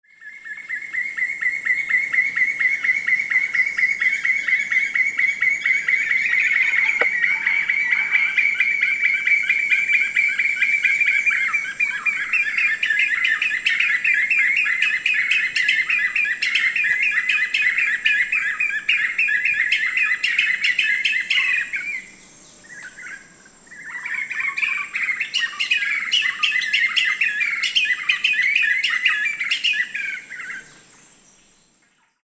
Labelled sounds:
Black-fronted Nunbird (Monasa nigrifrons)
- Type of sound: canto
- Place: Trilha do Rio Parauapebas - Carajás, Parauapebas-PA, Pará, Brazil
- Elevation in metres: 165
- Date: 2017-05-15 08:50